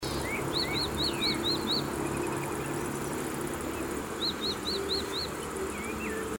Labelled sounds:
Tropical Gnatcatcher (Polioptila plumbea)
- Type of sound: song
- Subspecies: anteocularis
- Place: Piscicola NY, Colombia
- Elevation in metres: 900
- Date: 2021-02-12 14:00